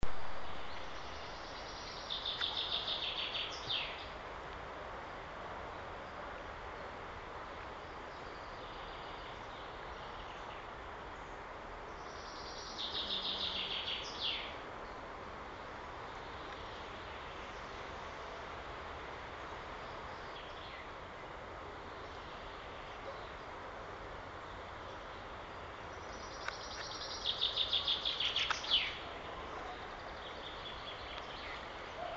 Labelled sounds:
Common Chaffinch (Fringilla coelebs)
- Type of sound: song
- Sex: male
- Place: Cheboksary, gorod Cheboksary, Chuvashia, Russian Federation
- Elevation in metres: 170
- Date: 2013-06-11 13:00